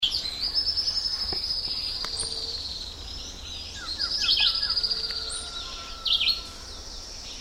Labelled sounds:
Grey Elaenia (Myiopagis caniceps)
- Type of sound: song
- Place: Piracaia, São Paulo, Brazil
- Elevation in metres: 1100
- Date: 2014-10-14 05:30